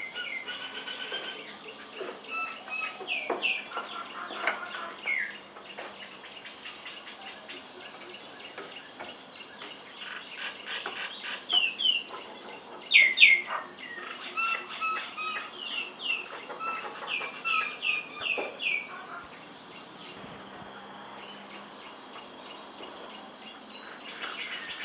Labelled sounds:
Common Myna (Acridotheres tristis)
- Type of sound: song